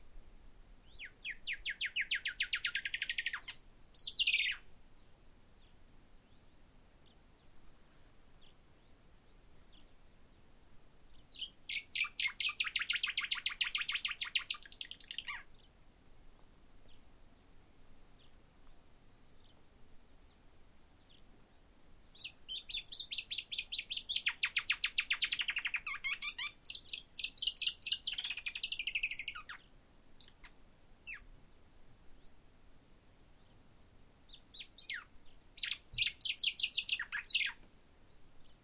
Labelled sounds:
White-browed Sparrow-Weaver (Plocepasser mahali)
- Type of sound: song
- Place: Kgalagadi Transfrontier Park, Northern Cape, South Africa
- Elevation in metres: 900
- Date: 2014-08-26 06:30